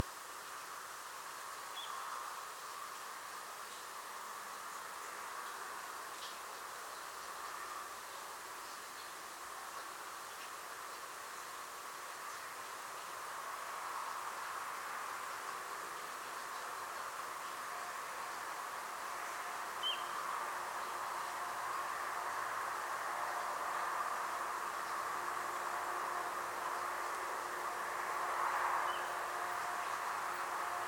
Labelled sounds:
Little Ringed Plover (Charadrius dubius)
- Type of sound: flight call
- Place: Maarn, Utrechtse Heuvelrug, Utrecht, Netherlands
- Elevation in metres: 10
- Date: 2018-07-06 02:00
- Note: recorder runs all night to record calls of passing migrants